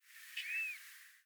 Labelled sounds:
Diademed Sandpiper-Plover (Phegornis mitchellii)
- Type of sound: alarm call
- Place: PN Lauca-Las Cuevas, XV Region, Chile
- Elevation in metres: 4500
- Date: 2016-08-05 14:00
- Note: The bird started to sing different calls walking on the ground. Another bird responds in the same way